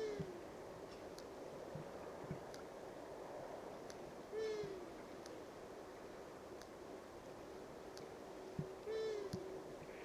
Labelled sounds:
Long-eared Owl (Asio otus)
- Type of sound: song